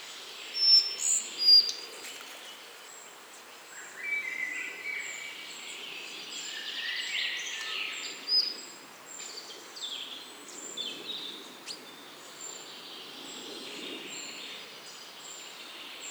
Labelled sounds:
Collared Flycatcher (Ficedula albicollis)
- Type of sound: song